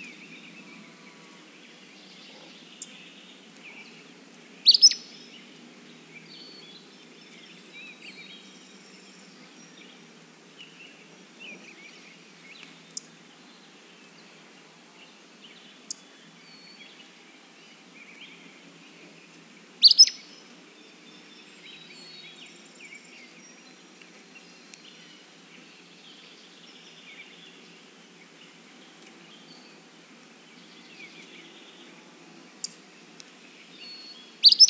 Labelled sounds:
Acadian Flycatcher (Empidonax virescens)
- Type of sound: song